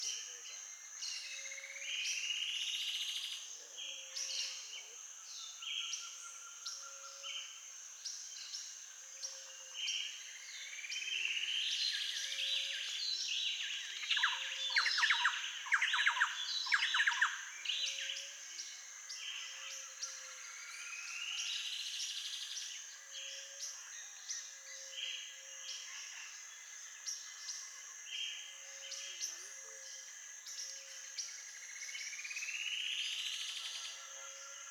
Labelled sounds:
Striped Woodcreeper (Xiphorhynchus obsoletus)
- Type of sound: song
- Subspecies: palliatus
- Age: adult
- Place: Área Protegida y Reserva Natural Aquicuana, near Riberalta, Bolivia
- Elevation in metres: 140
- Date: 2023-10-20 06:58